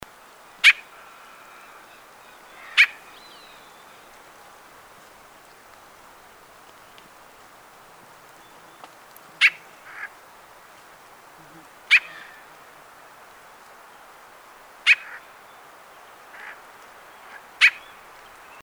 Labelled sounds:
Scarlet-throated Tanager (Compsothraupis loricata)
- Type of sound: call
- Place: Fazenda Toureiro, Jeremoabo, Bahia, Brazil
- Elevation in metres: 320
- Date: 2001-11-17 15:52
- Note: Fazenda Toureiro - c.25 m away